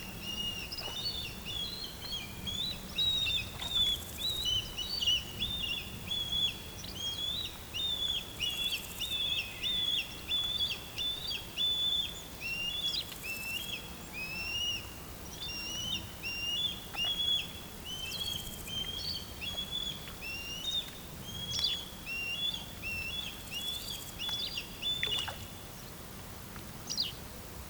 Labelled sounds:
Black Kite (Milvus migrans)